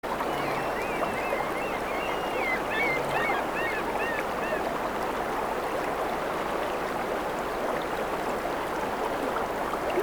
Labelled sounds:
Common Gull (Larus canus)
- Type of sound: flight call
- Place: Khonuu, Momskiy Natsional'nyy Ulus, Respublika Sakha (Yakutiya), Russian Federation
- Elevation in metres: 200
- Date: 2021-06-06 22:00